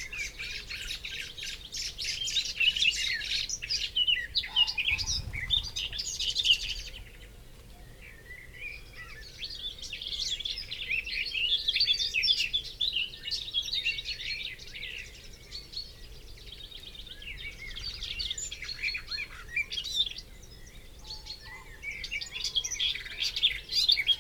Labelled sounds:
Garden Warbler (Sylvia borin)
- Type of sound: song